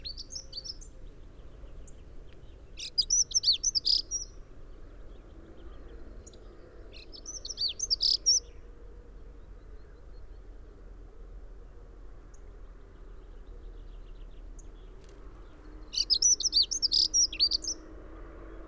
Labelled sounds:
Dunnock (Prunella modularis)
- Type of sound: song
- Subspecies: modularis
- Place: Ryedale District, (near Helperthorpe), North Yorkshire, England, United Kingdom
- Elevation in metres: 80
- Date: 2019-03-03 08:31